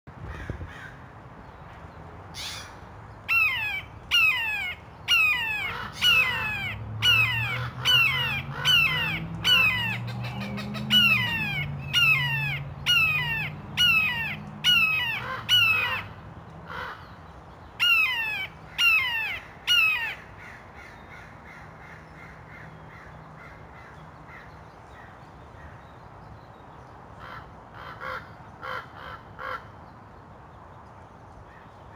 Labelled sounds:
Red-shouldered Hawk (Buteo lineatus)
- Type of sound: alarm call
- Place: Oak Park Cemetery, Claremont, Los Angeles County, California, United States
- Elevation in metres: 340
- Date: 2018-09-09 10:30